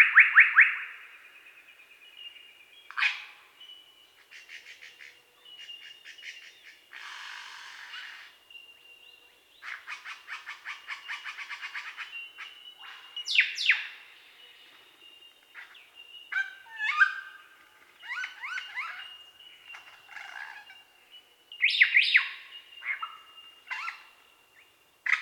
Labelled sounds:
Superb Lyrebird (Menura novaehollandiae)
- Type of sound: song